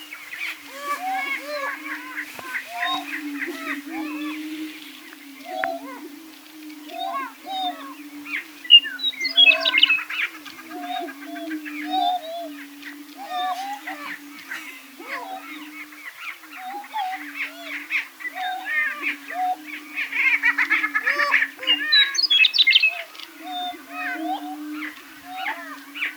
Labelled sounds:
Greater Prairie Chicken (Tympanuchus cupido)